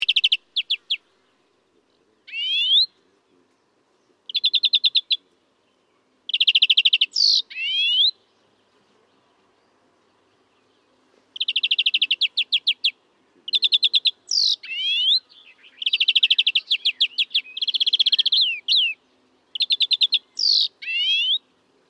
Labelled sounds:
European Greenfinch (Chloris chloris)
- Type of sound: song
- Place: Bialowieza, Poland
- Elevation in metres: 170
- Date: 2012-05-18 00:00